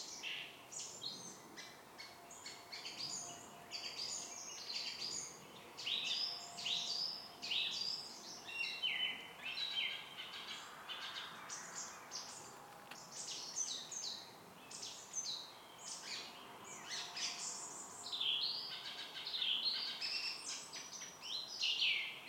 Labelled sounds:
Song Thrush (Turdus philomelos)
- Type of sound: song